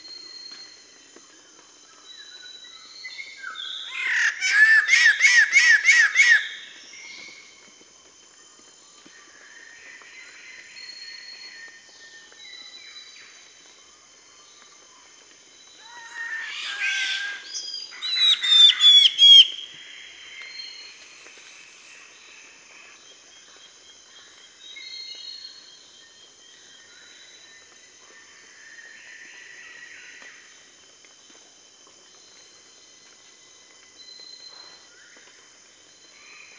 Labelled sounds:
Standardwing (Semioptera wallacii)
- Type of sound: song